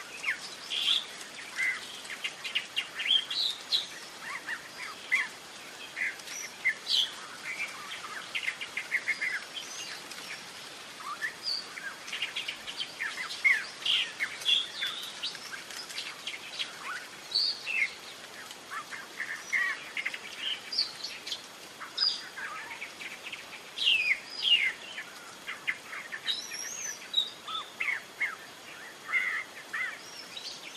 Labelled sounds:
Long-tailed Mockingbird (Mimus longicaudatus)